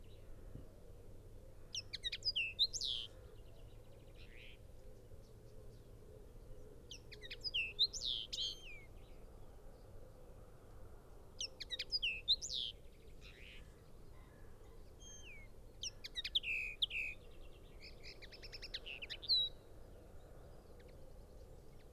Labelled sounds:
Common Linnet (Linaria cannabina)
- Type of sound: song
- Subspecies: cannabina
- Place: Ryedale District, (near West Lutton), North Yorkshire, England, United Kingdom
- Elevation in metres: 160
- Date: 2019-04-12 06:50